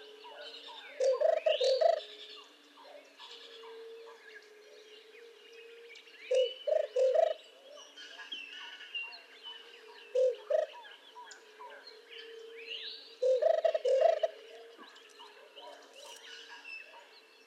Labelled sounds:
Russet-crowned Motmot (Momotus mexicanus)
- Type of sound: call